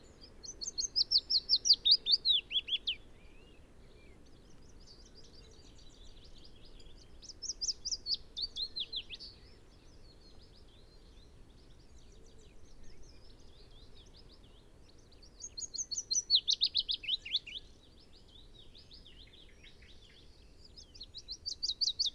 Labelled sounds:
Willow Warbler (Phylloscopus trochilus)
- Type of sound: song